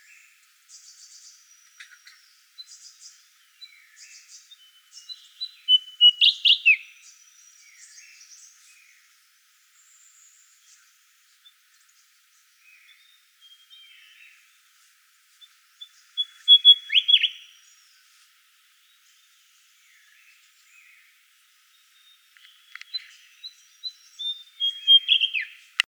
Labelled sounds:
Grey-bellied Tesia (Tesia cyaniventer)
- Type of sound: song